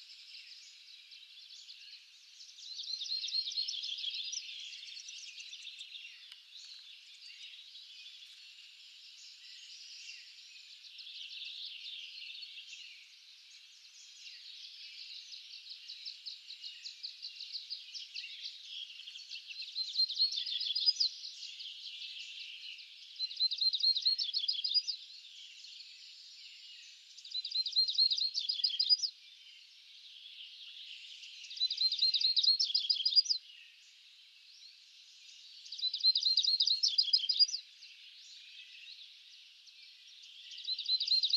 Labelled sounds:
Audubon's Warbler (Setophaga auduboni)
- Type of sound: song